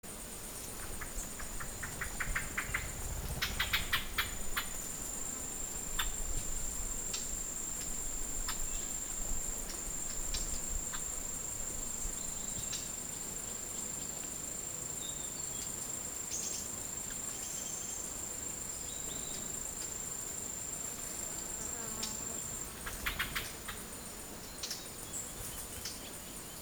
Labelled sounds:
Ring Ouzel (Turdus torquatus)
- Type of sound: call
- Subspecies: amicorum
- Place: Abchasia, Pizunda, Georgia
- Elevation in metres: 80
- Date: 2014-08-20 16:30